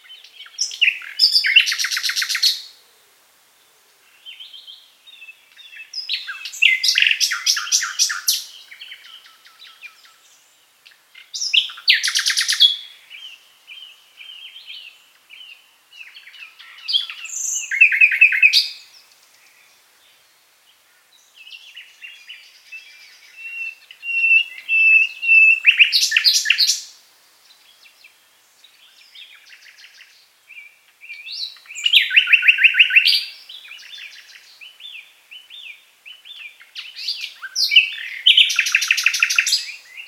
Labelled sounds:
Common Nightingale (Luscinia megarhynchos)
- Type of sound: song